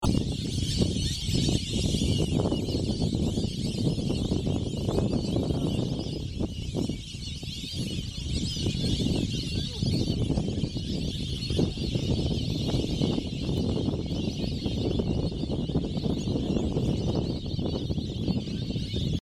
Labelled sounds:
White-faced Whistling Duck (Dendrocygna viduata)
- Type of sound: flight call
- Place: Hato El Cedral, Edo. Apure, Venezuela
- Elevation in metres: 50
- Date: 2012-12-28 10:00
- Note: a big flock of 300 - 400 birds flying over open savannah - very windy day